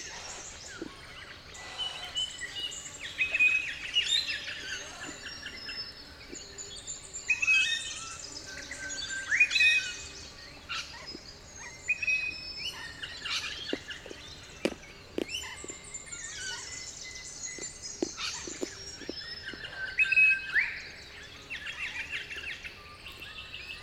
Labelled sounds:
Crimson Rosella (Platycercus elegans)
- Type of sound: call